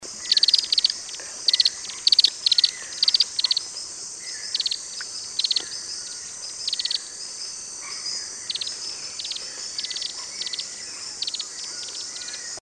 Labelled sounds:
White-banded Swallow (Atticora fasciata)
- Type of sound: call, calls in flight
- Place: Cristalino Jungle Lodge, MT, Brazil
- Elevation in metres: 260
- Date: 2003-12-01 16:56
- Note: From boat on Rio Cristalino - natural calls by four birds